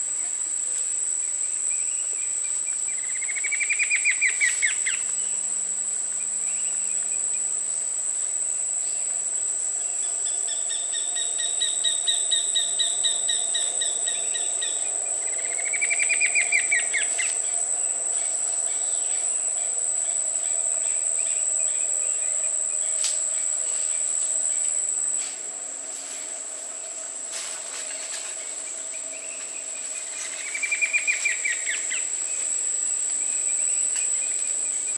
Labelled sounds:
Ancient Antwren (Herpsilochmus gentryi)
- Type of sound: song